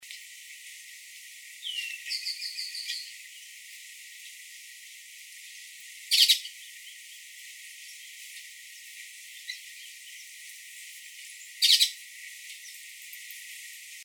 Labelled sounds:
Carib Grackle (Quiscalus lugubris)
- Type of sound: call, song
- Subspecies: lugubris
- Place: Piscicola NY, Colombia
- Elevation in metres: 900
- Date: 2021-02-12 15:00